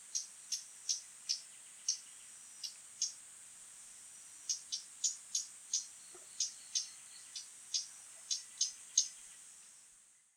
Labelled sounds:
Scarlet-backed Flowerpecker (Dicaeum cruentatum)
- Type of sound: call